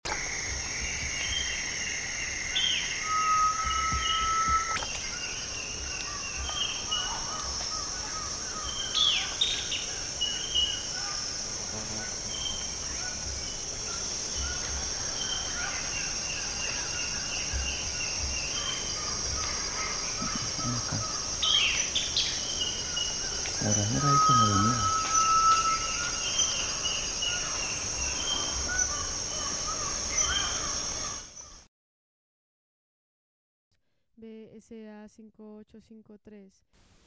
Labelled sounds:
White-shouldered Antshrike (Thamnophilus aethiops)
- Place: PNN Chiribiquete, cunaré- Amú, Colombia
- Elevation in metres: 350
- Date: 2001-01-02